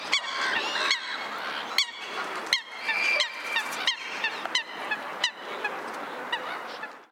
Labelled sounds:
Eurasian Coot (Fulica atra)
- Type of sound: call
- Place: Cork Lough, Cork City, County Cork, Ireland
- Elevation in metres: 20
- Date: 2020-02-01 15:14
- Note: Calls from a Eurasian Coot at a small urban pond. High pass filter applied below 1.5kHz, but still lots of interference from background traffic noise